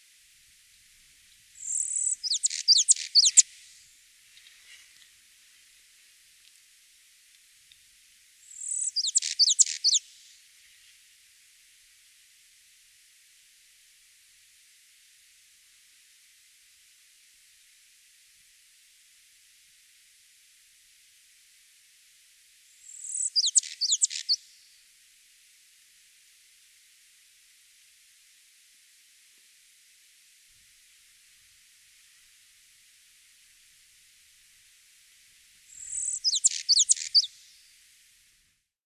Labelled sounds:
Ash-breasted Sierra Finch (Geospizopsis plebejus)
- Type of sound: ID certainty 100%. (Archiv. tape 548 side A track 38 seq. A)